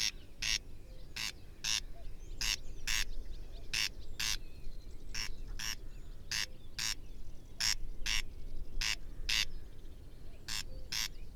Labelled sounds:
Corn Crake (Crex crex)
- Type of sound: song